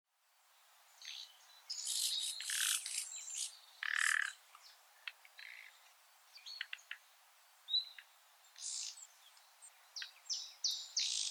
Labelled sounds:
Common Nightingale (Luscinia megarhynchos)
- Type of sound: begging call, call
- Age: adult, juvenile
- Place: K85-Fp10, Meijendel, Wassenaar, ZH, Netherlands
- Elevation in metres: 10
- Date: 2014-06-13 06:05